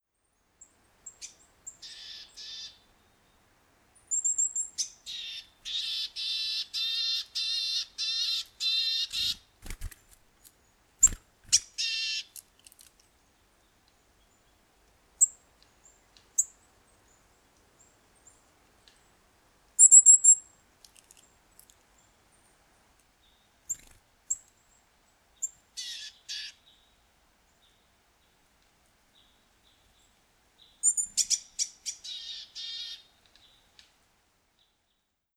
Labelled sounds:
Willow Tit (Poecile montanus)
- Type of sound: call
- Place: Stor-Bränntjärnmyran, Vindeln Municipality, Västerbottens län, Sweden
- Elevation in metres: 220
- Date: 2021-09-28 15:00